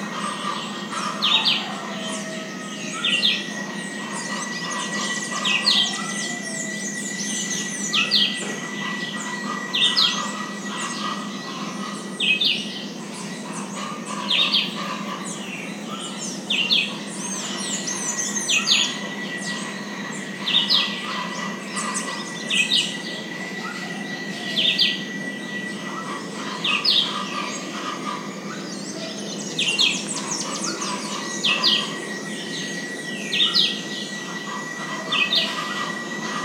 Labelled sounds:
Chivi Vireo (Vireo chivi)
- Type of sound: song